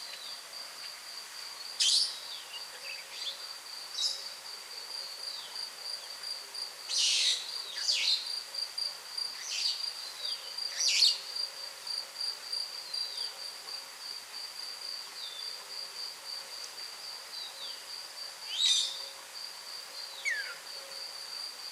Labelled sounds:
Red-bellied Parrot (Poicephalus rufiventris)
- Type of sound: call
- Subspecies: rufiventris
- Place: Kilalinda, Tsavo, Makueni County, Kenya
- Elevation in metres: 550
- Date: 2023-08-25 08:23